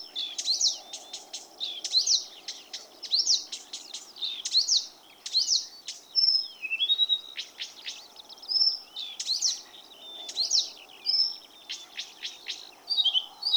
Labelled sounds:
Blyth's Reed Warbler (Acrocephalus dumetorum)